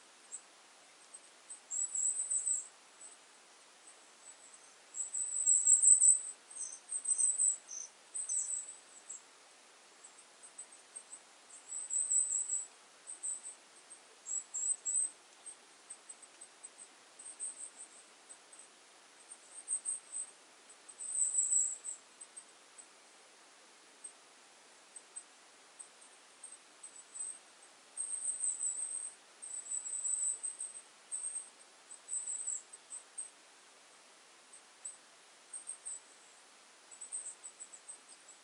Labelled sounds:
Goldcrest (Regulus regulus)
- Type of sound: call